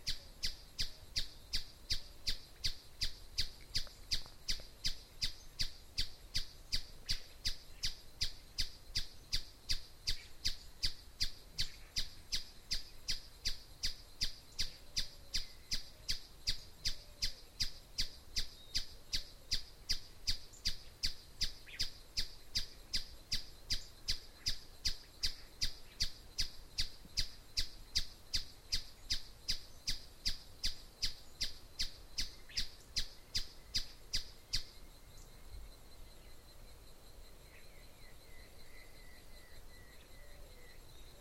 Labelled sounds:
Planalto Tapaculo (Scytalopus pachecoi)
- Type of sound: song